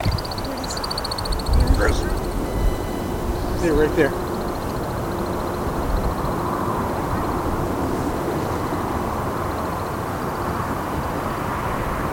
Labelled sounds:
American Woodcock (Scolopax minor)
- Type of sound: call, twitter and chip
- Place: Ernest Oros Nature Preserve, Avenel, New Jersey, United States
- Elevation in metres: 0
- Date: 2020-03-02 18:00